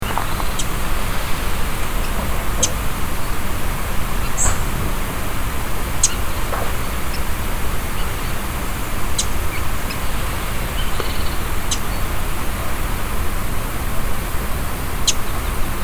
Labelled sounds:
Wilson's Warbler (Cardellina pusilla)
- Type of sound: call
- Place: UBC campus, north shore, Vancouver, BC, Canada
- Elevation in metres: 50
- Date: 2009-07-27 7:00